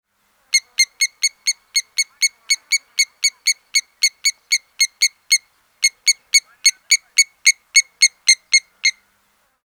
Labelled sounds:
Blacksmith Lapwing (Vanellus armatus)
- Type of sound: call
- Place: Chikuni, Bangweulu, Zambia
- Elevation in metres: 1200
- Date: 2020-07-22